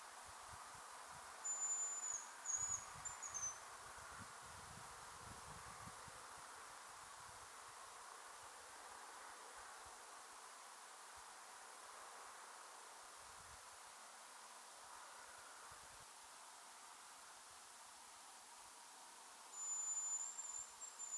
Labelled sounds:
Hazel Grouse (Tetrastes bonasia)
- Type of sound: song
- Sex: male
- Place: Inari, Northern Lapland, Finland
- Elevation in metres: 170
- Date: 2021-09-29 11:00